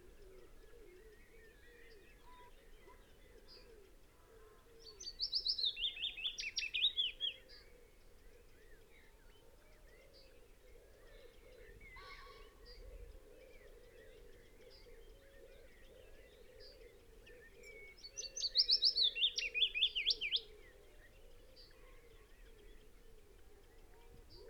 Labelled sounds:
Willow Warbler (Phylloscopus trochilus)
- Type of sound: song